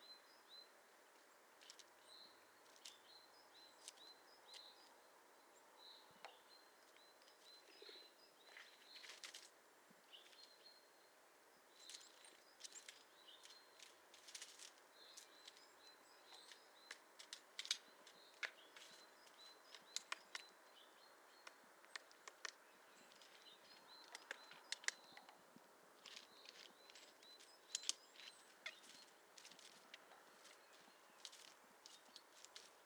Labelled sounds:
Great Spotted Woodpecker (Dendrocopos major)
- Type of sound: pecking